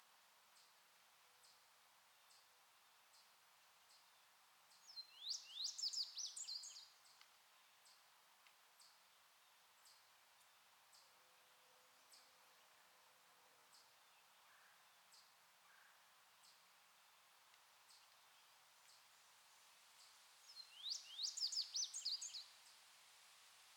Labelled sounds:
Indigo Bunting (Passerina cyanea)
- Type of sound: song
- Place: Frick Park (near Pittsburgh), Allegheny County, Pennsylvania, United States
- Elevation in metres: 340
- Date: 2020-05-21 08:00